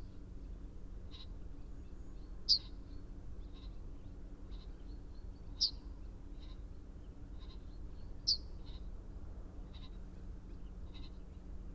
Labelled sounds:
Yellowhammer (Emberiza citrinella)
- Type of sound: call